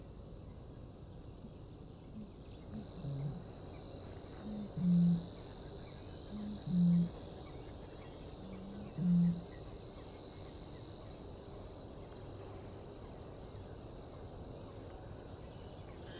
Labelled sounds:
Eurasian Bittern (Botaurus stellaris)
- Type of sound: song
- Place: Observatoire de la Réserve Naturelle de l'Estuaire de la Seine (near Gonfreville-l'Orcher), Seine-Maritime, Normandie, France
- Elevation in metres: 10
- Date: 2022-04-27 06:29